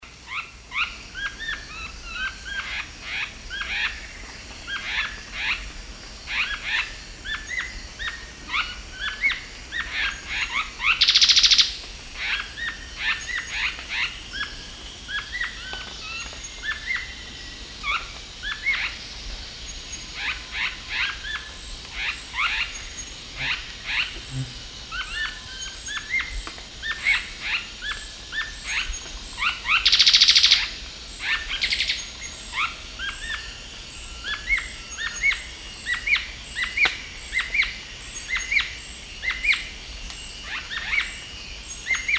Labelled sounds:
Cinereous Antshrike (Thamnomanes caesius)
- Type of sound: call
- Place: Cristalino Jungle Lodge, MT, Brazil
- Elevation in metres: 260
- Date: 2000-09-15 08:37
- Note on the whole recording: Castanheiras trail - terra firme forest